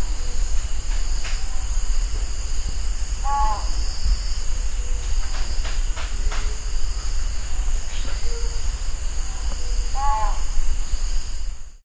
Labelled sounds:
Broad-billed Motmot (Electron platyrhynchum)
- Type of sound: song